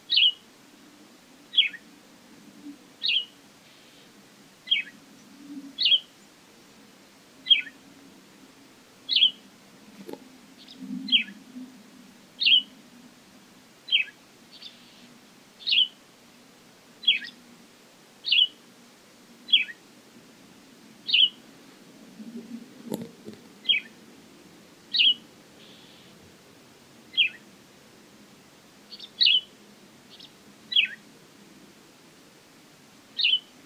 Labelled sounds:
Grey Vireo (Vireo vicinior)
- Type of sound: song